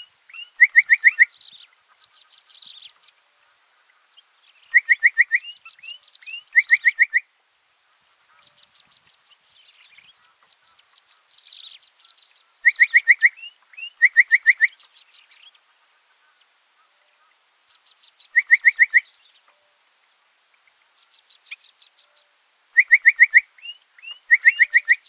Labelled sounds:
Bokmakierie (Telophorus zeylonus)